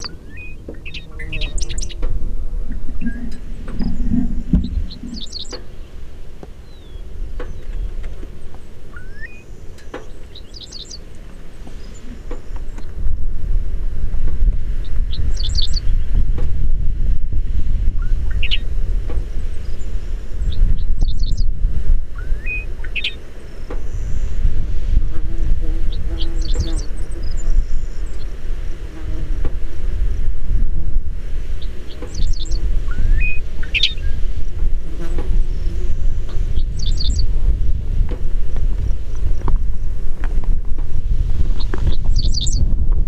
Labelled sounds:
Dickcissel (Spiza americana)
- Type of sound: song
- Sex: male
- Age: adult
- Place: Fairbanks Township (near Garden), Delta County, Michigan, United States
- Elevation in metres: 200
- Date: 2021-06-17 13:30
- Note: Only modification was cutting both ends of recording. Meadow with Savannah Sparrows, Eastern Meadowlarks and Bobolinks. Singing from bushes at the road edge and from fence posts. Sunny and breezy. By mistake, dated the edited version of MIXPRE 6/16 instead of 6/17; the recording was done on 6/17